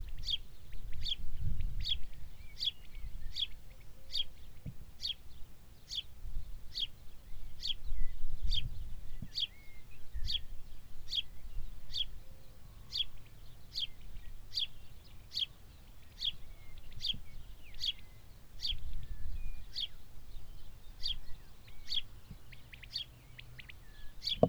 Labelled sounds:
House Sparrow (Passer domesticus)
- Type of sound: call
- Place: Canada dos Vinte e Um, Portugal
- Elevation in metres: 140
- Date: 2023-07-09 19:38